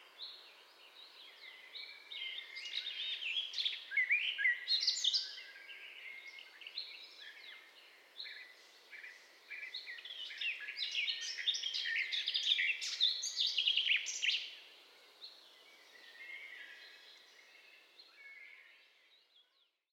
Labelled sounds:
Garden Warbler (Sylvia borin)
- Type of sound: song